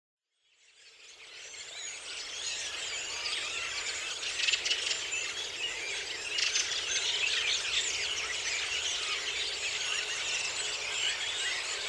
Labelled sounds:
Redwing (Turdus iliacus)
- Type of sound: song
- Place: Northaw, Herts, United Kingdom
- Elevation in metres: 120
- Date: 2013-04-07 06:50
- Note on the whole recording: Foraging flock of about 60 with calls and "subsong"